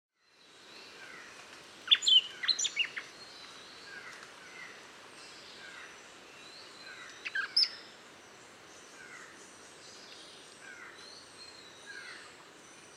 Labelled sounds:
Bay Wren (Cantorchilus nigricapillus)
- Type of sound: song
- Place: Fort Sherman - San Lorenzo road, Panama
- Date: 2015-03-06 06:00